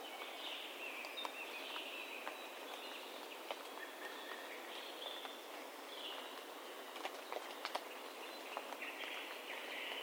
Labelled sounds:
Tawny Owl (Strix aluco)
- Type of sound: song